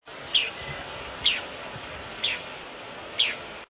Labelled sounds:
Three-striped Flycatcher (Conopias trivirgatus)
- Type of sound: call
- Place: Reserva Volta Velha, Itapoá, Santa Catarina, Brazil
- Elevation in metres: 10
- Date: 2007-07-16 11:00
- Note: Groups of flycatchers on treetops. Identified by Juan Mazar